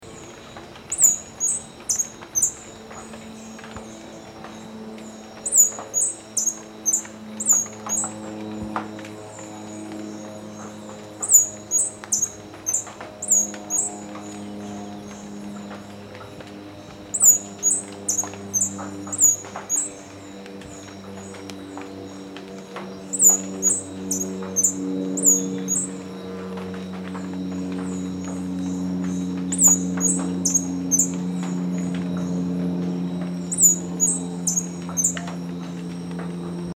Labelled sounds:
Rufous-tailed Hummingbird (Amazilia tzacatl)
- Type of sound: song
- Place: Las Heliconias Lodge, Volcan Tenorio, Alajuela, Costa Rica
- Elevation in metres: 550
- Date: 2019-07-17 07:00